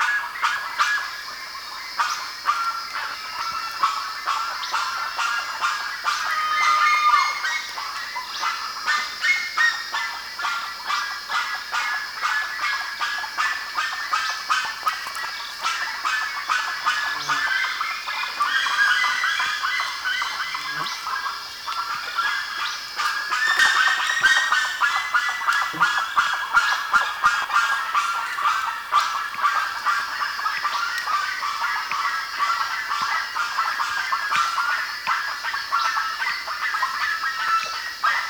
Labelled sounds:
Cauca Guan (Penelope perspicax)